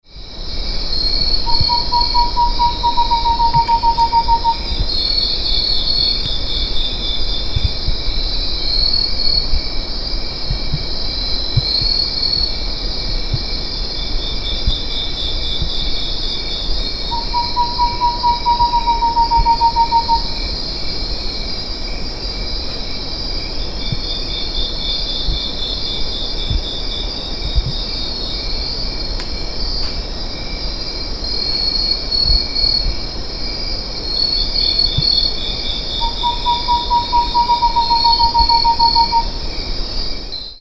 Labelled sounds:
Rufescent Screech Owl (Megascops ingens)
- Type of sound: 'short' song
- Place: Cadena, Quince Mil, Cusco, Peru
- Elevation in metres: 1400
- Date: 2008-05-07 19:00